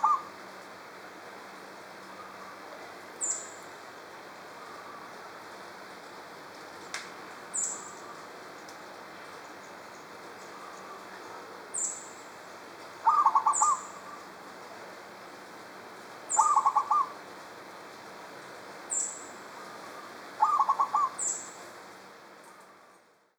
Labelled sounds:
Scarlet-backed Flowerpecker (Dicaeum cruentatum)